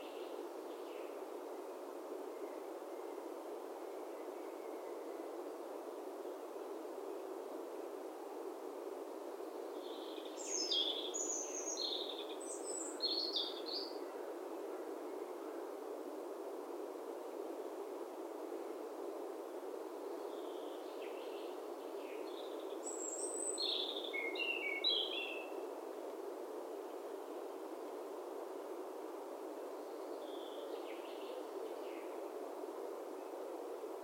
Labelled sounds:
European Robin (Erithacus rubecula)
- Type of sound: song